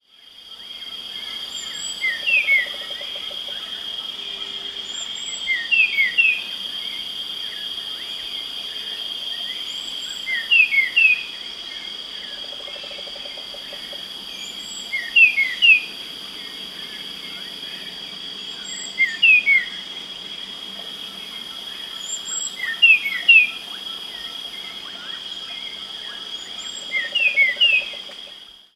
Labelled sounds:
White-breasted Wood Wren (Henicorhina leucosticta)
- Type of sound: song
- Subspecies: prostheleuca
- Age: adult
- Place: Los Tarrales, Suchitepéquez, Guatemala
- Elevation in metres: 750
- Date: 2023-03-31 07:22
- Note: Unseen. I'm 95% sure it was this species; suggestions welcome